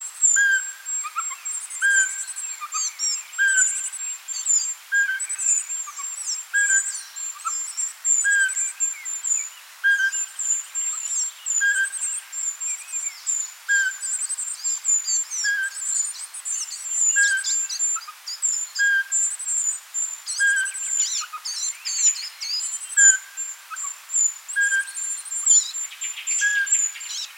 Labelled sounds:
Eurasian Pygmy Owl (Glaucidium passerinum)
- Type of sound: song
- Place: Garmisch-Partenkirchen (near Ettaler Forst), Oberbayern, Bayern, Germany
- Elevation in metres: 1500
- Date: 2016-03-30 09:00